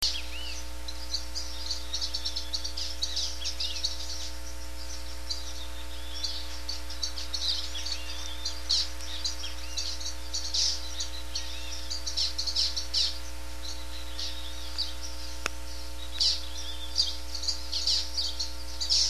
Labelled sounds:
Common Waxbill (Estrilda astrild)
- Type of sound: call, song
- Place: Bairro do Tirol, Natal, Rio Grande do Norte, Brazil
- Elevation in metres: 0
- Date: 2009-10-31 6:30